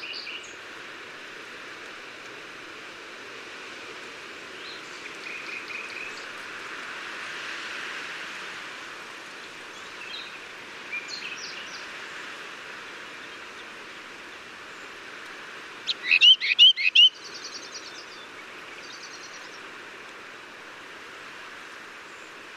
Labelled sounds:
Western Orphean Warbler (Curruca hortensis)
- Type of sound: song